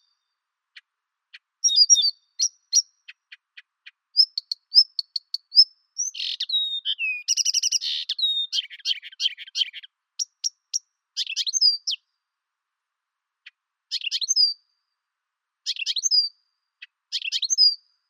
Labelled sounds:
Blyth's Reed Warbler (Acrocephalus dumetorum)
- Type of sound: song